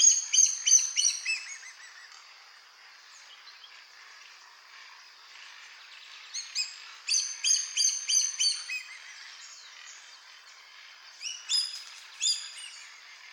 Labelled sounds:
Common Black Hawk (Buteogallus anthracinus)
- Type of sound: song